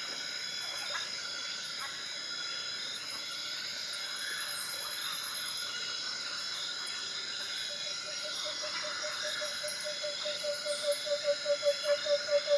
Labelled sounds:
Tawny-bellied Screech Owl (Megascops watsonii)
- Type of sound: song